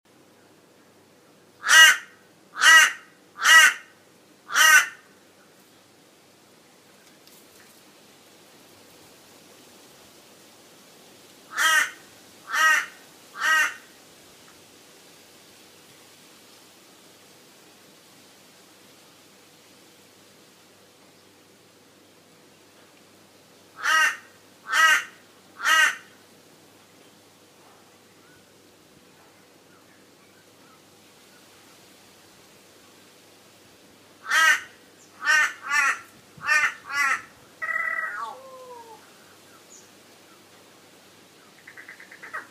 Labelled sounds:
Torresian Crow (Corvus orru)
- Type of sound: call
- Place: Broome Bird Observatory, Western Australia, Australia
- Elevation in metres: 20
- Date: 2018-01-26 10:12
- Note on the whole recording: Various calls from an individual calling to a more distant individual (probably a pair). Calls amplified 10dB and some silent sections of recording removed where calls weren't present